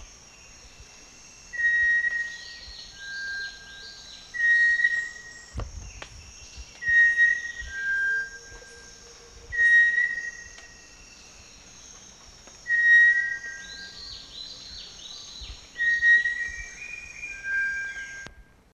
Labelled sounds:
Cinereous Tinamou (Crypturellus cinereus)
- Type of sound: song